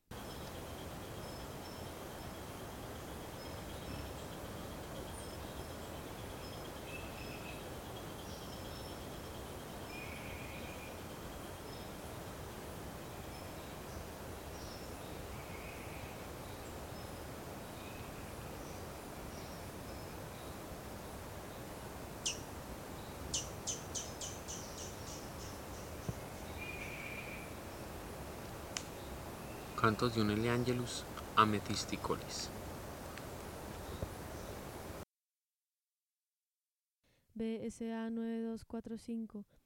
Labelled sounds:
Longuemare's Sunangel (Heliangelus clarisse)
- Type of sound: song
- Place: Sisavita, Carrizal, Cucutilla, Norte de Santander, Colombia
- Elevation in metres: 2150
- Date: 2002-04-03